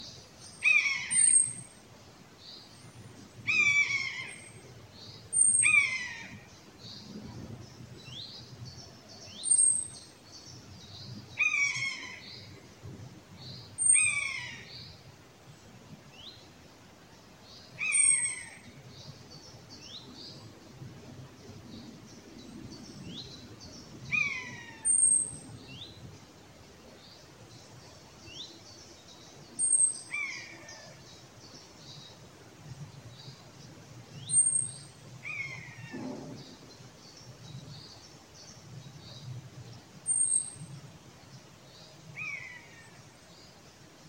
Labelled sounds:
Common Buzzard (Buteo buteo)
- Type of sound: call
- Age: adult
- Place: Sitzbank Adlerhorst (near Schwieberdingen), Stuttgart, Baden-Württemberg, Germany
- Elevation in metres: 260
- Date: 2021-07-09 11:00